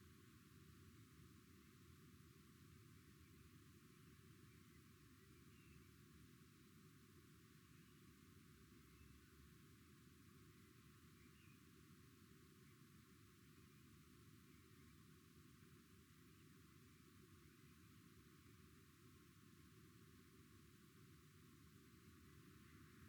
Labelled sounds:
Common Blackbird (Turdus merula)
- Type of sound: dawn song